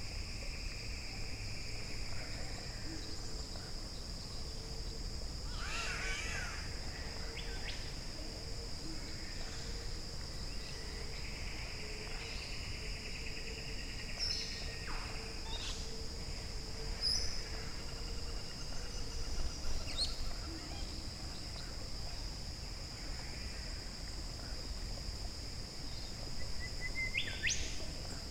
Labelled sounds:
Spotted Catbird (Ailuroedus maculosus)
- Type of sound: call